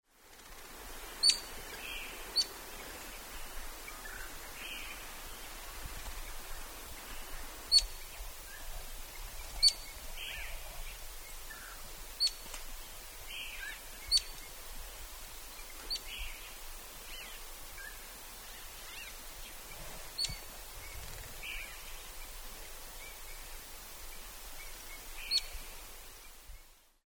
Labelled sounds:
Giant Hummingbird (Patagona gigas)
- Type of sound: chips
- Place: Below Farellones-Curve 30, Chile
- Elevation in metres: 2200
- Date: 2008-01-19 07:00
- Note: Feeding sounds